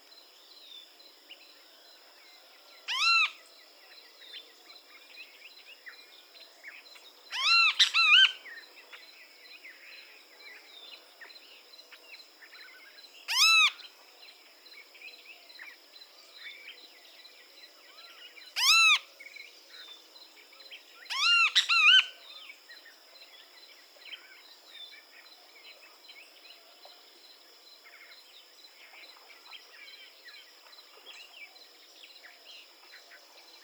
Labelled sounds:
Great Kiskadee (Pitangus sulphuratus)
- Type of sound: call